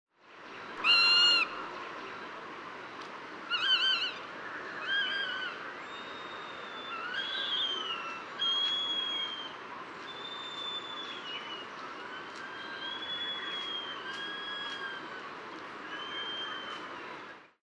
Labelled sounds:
Black Sparrowhawk (Accipiter melanoleucus)
- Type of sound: call
- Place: East Usambara lowland forest, Tanga, Tanzania
- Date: 2019-11-06 06:00
- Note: Calls of several birds, probably parents and immatures